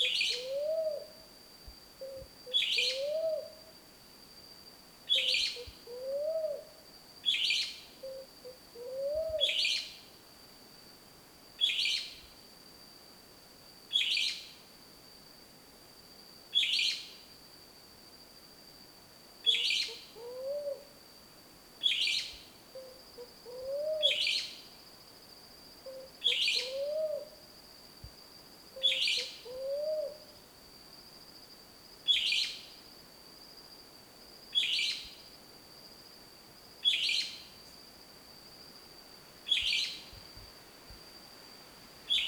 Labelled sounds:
Brown-eared Bulbul (Hypsipetes amaurotis)
- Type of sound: call
- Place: 紅頭森林步道, Taitung County, Taiwan Province, Taiwan
- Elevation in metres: 60
- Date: 2017-03-03 11:00